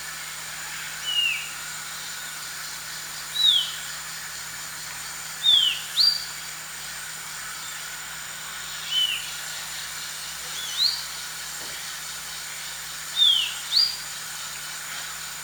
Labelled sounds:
Epaulet Oriole (Icterus cayanensis)
- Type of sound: call